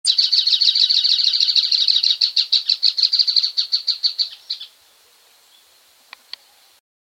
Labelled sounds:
Rufous-fronted Thornbird (Phacellodomus rufifrons)
- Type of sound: song
- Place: Belo Oriente, Minas Gerais, Brazil
- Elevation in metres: 260
- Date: 2013-11-02 12:00